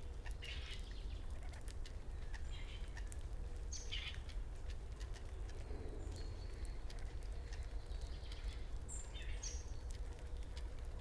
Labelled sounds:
Grey Partridge (Perdix perdix)
- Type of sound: call